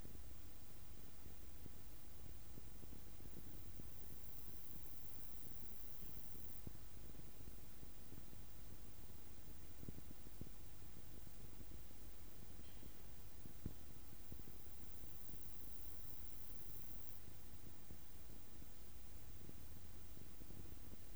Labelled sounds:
Whitish Meadow Katydid (Conocephalus albescens)
- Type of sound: calling song
- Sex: male
- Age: adult
- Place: New South Wales, Sydney, Australia
- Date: 1983-01-17
- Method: studio recording
- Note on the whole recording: Filename: coal8208_125.wav; light: position-detection lamp?; recorder: Racal; microphone: B&K 1/2 (oder 1/4?); tape no.: R82-5; Tier in Drosophila-Glas singend